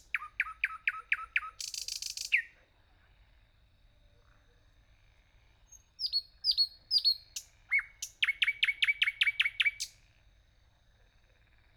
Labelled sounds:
Thrush Nightingale (Luscinia luscinia)
- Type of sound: song